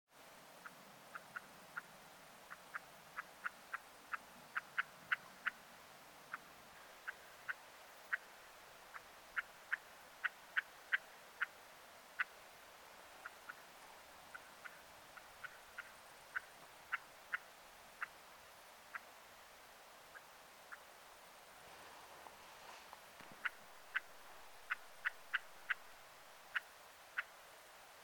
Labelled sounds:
European Nightjar (Caprimulgus europaeus)
- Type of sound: alarm call, song
- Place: Mohemmet, Skallhult, Brevik Västergötland, Sweden
- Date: 2010-07-20 23:34
- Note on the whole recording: Alarm call from female and song from male